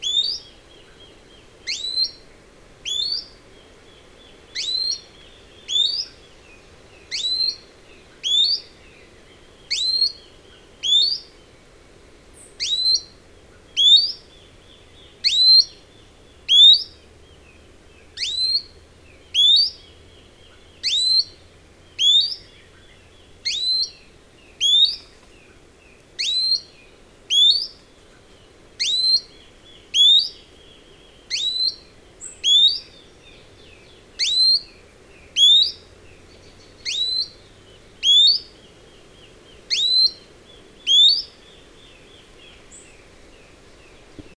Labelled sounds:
Ochre-cheeked Spinetail (Synallaxis scutata)